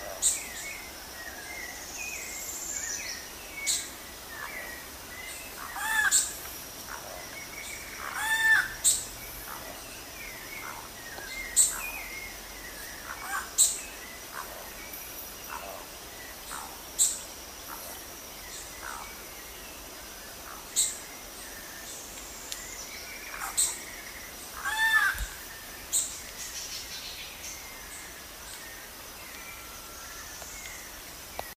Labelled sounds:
Spot-billed Toucanet (Selenidera maculirostris)
- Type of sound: call